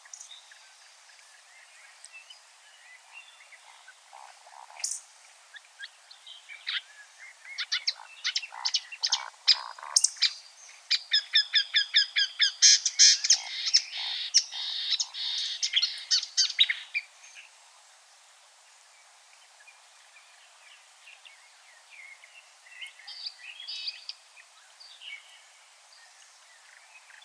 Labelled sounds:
Marsh Warbler (Acrocephalus palustris)
- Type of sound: song